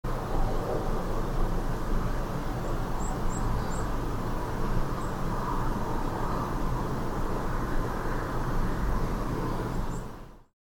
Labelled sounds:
Goldcrest (Regulus regulus)
- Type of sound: nocturnal flight call
- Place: Pihlajamäki, Helsinki, Uusimaa, Finland
- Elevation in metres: 40
- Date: 2021-09-22 04:11